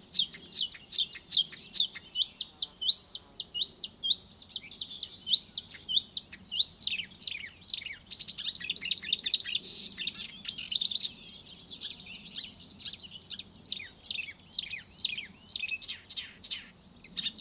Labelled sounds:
Marsh Warbler (Acrocephalus palustris)
- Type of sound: song